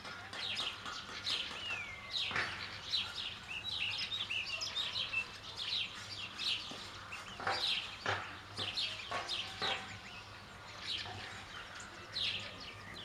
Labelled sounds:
Common Starling (Sturnus vulgaris)
- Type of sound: song